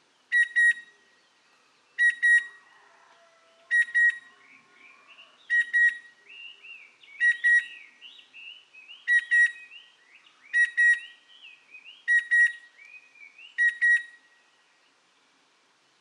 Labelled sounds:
Chestnut-winged Cuckoo (Clamator coromandus)